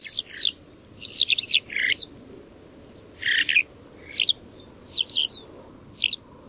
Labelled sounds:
Eurasian Skylark (Alauda arvensis)
- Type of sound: call
- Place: Vuontee, Laukaa, Central Finland, Finland
- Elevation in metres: 90
- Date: 2007-03-27 07:00